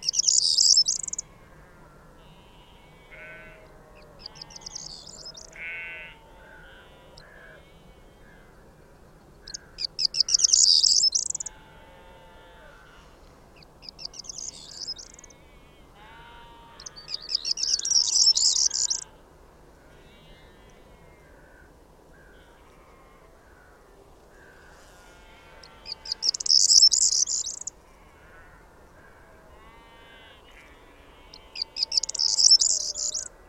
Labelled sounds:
Corn Bunting (Emberiza calandra)
- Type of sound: song